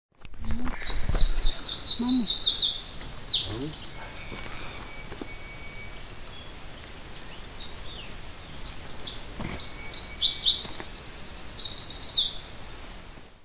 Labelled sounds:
Black-crested Warbler (Myiothlypis nigrocristata)
- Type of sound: song
- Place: Tenerife, Valle del Cauca, Colombia
- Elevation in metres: 2800
- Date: 2019-10-04 07:30